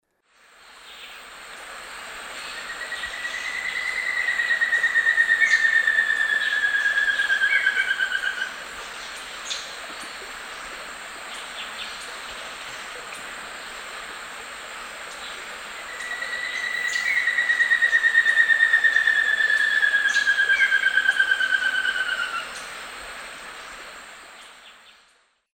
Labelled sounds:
Black-striped Woodcreeper (Xiphorhynchus lachrymosus)
- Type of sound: song, long song
- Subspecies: lachrymosus
- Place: Esmeraldas: San Miguel, Río Cayapas, Ecuador
- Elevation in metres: 70
- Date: 2001-05-16